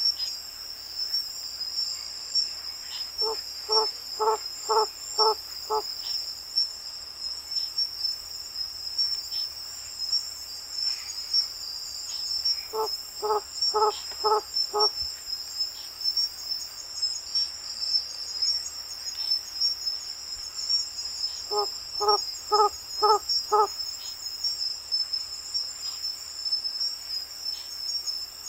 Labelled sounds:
Torotoroka Scops Owl (Otus madagascariensis)
- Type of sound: song